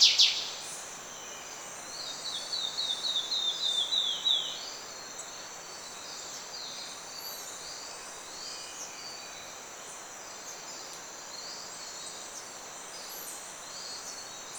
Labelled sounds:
Buff-rumped Warbler (Myiothlypis fulvicauda)
- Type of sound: song